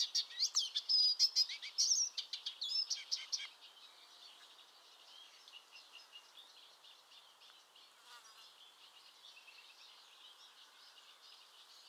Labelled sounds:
Western Olivaceous Warbler (Iduna opaca)
- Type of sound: song